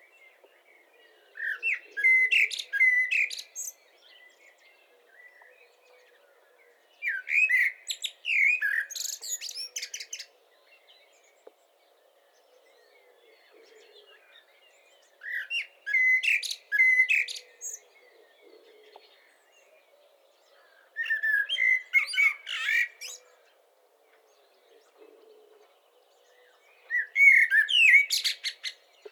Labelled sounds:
Common Blackbird (Turdus merula)
- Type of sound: song